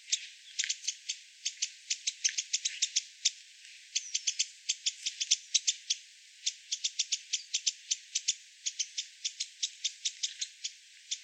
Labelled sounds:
Cetti's Warbler (Cettia cetti)
- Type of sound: alarm call